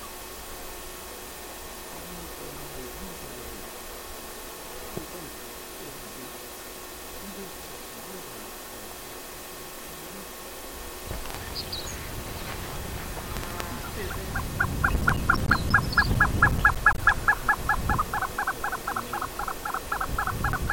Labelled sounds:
Przevalski's Partridge (Alectoris magna)
- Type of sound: song